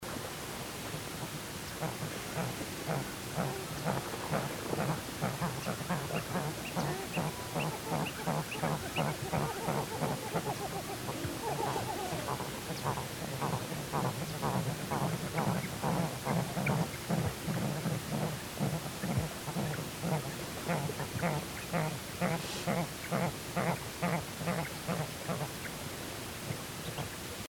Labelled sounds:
Andean Coot (Fulica ardesiaca)
- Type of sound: call
- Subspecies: ardesiaca
- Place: Jujuy: Lagunilla de Pozuelos, Argentina
- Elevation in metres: 3765
- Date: 2009-03-20
- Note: Tape ref. A 411-417